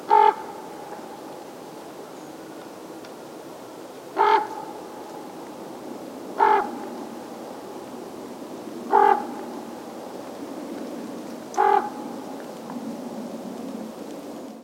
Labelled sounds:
Northern Raven (Corvus corax)
- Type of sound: call
- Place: Wetteraukreis (near Butzbach), Darmstadt, Hessen, Germany
- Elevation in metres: 340
- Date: 2017-11-18 10:00